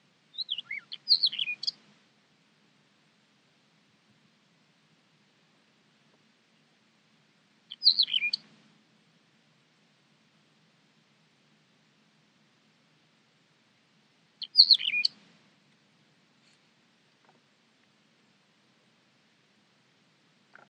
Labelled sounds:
Finsch's Wheatear (Oenanthe finschii)
- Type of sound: song